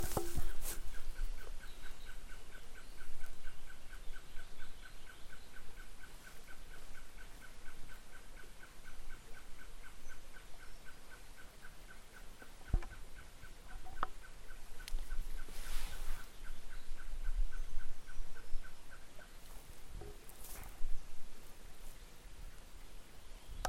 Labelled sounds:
Blackish Tapaculo (Scytalopus latrans)
- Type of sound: call
- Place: San Andrés de Cuerquía, Antioquia, Colombia
- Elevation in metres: 2600
- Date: 2016-04-20 17:00